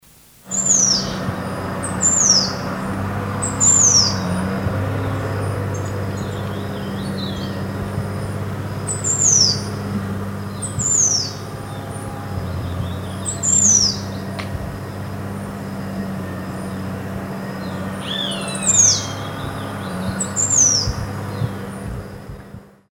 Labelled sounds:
Yellow-throated Tanager (Iridosornis analis)
- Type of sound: song
- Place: Zamora-Chinchipe: Chinapinza, Ecuador
- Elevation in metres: 1600
- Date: 2001-05-31 11:45